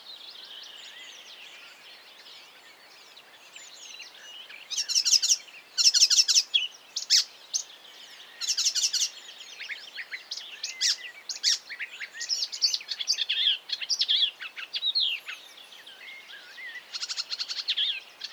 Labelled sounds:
Icterine Warbler (Hippolais icterina)
- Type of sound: song